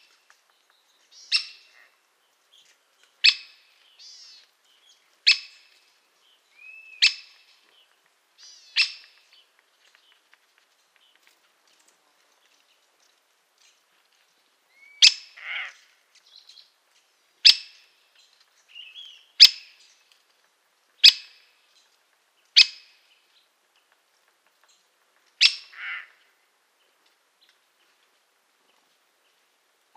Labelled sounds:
Squirrel Cuckoo (Piaya cayana)
- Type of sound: call